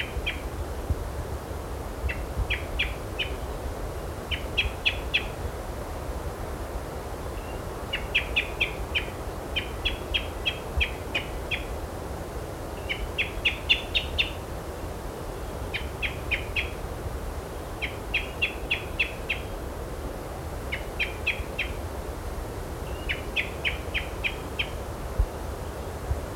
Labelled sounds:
Glossy-black Thrush (Turdus serranus)
- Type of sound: call